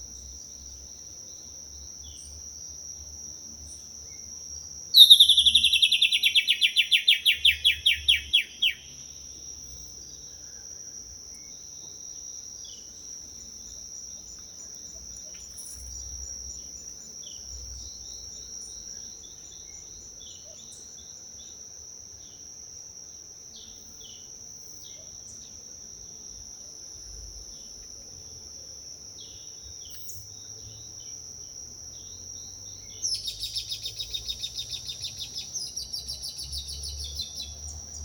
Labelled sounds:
White-bellied Antbird (Myrmeciza longipes)
- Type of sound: song